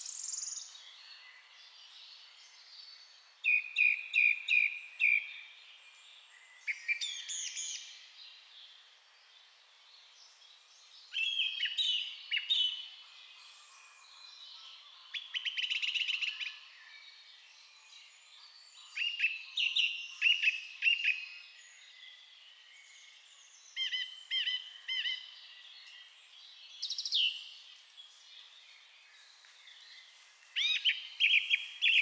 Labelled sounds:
Song Thrush (Turdus philomelos)
- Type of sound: song